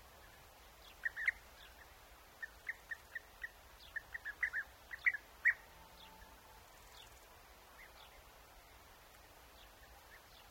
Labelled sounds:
European Bee-eater (Merops apiaster)